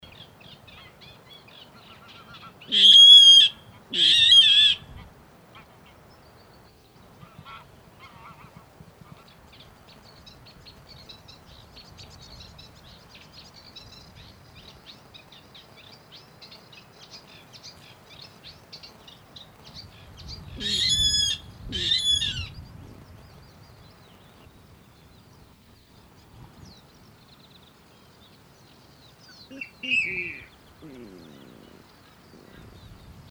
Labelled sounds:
Water Rail (Rallus aquaticus)
- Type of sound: call
- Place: Chevington Pools, Northumberland, United Kingdom
- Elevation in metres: 10
- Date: 2014-05-20 11:00